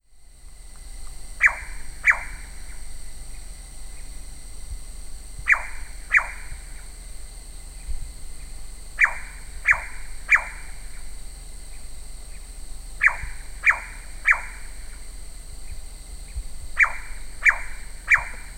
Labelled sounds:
Mees's Nightjar (Caprimulgus meesi)
- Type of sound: song
- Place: Apui, Alor, Indonesia
- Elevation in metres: 750
- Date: 2016-10-19 20:30
- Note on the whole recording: Singing on a wire in the village